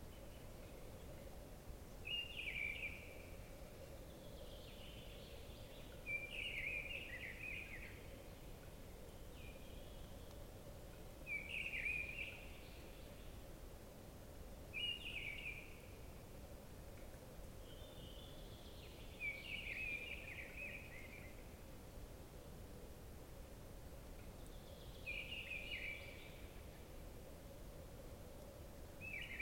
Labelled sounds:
Common Chaffinch (Fringilla coelebs)